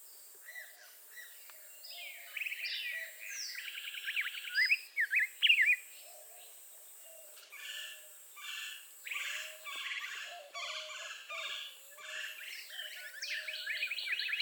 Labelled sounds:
Yellow Grosbeak (Pheucticus chrysopeplus)
- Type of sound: song